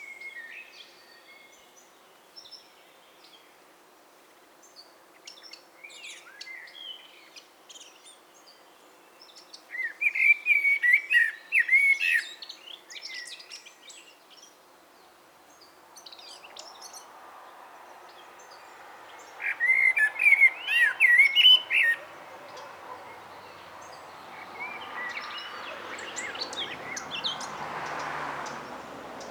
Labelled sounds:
Common Blackbird (Turdus merula)
- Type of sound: song